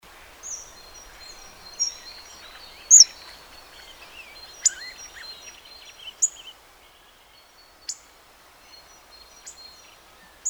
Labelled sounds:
Hawfinch (Coccothraustes coccothraustes)
- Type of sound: call
- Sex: male
- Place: Jabłonna (near Gmina Jabłonna), Legionowo County, Masovian Voivodeship, Poland
- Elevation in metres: 80
- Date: 2013-04-17 14:20